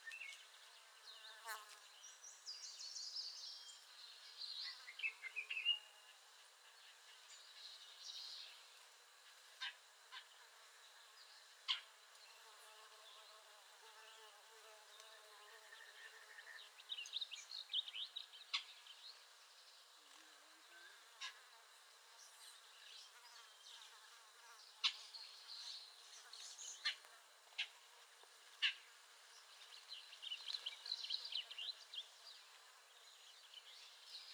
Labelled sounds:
Scott's Oriole (Icterus parisorum)